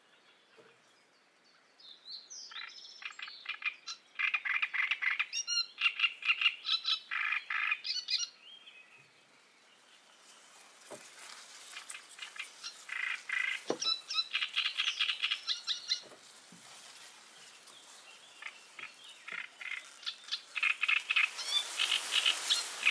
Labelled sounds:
Great Reed Warbler (Acrocephalus arundinaceus)
- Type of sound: song